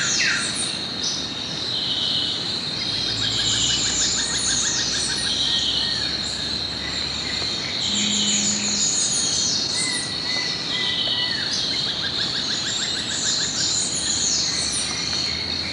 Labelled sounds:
Amazonian Umbrellabird (Cephalopterus ornatus)
- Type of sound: song